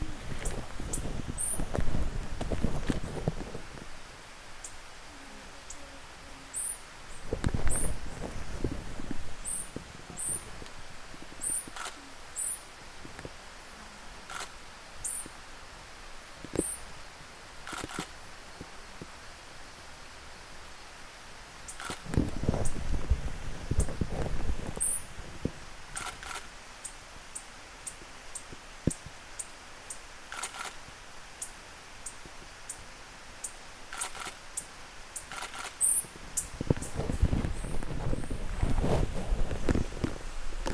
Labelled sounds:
Santa Marta Brushfinch (Atlapetes melanocephalus)
- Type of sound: call